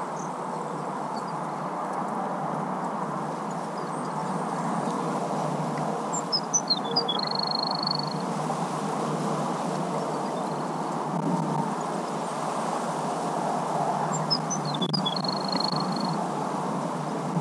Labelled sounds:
Baird's Sparrow (Centronyx bairdii)
- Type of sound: song